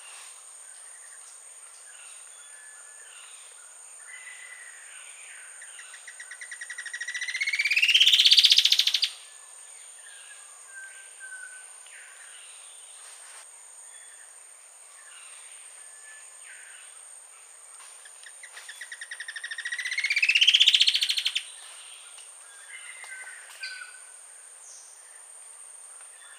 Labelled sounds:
Striped Woodcreeper (Xiphorhynchus obsoletus)